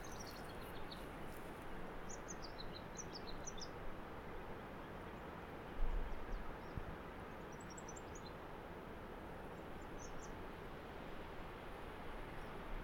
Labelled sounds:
Brown Woodland Warbler (Phylloscopus umbrovirens)
- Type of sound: song
- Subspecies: alpinus
- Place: Rwenzori Mountains, Western Region, Uganda
- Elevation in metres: 3300
- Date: 2023-06-28 09:00